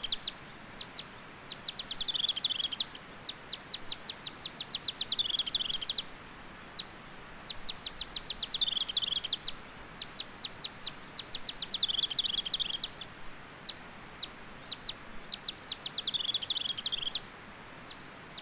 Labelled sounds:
Buff-winged Cinclodes (Cinclodes fuscus)
- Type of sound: song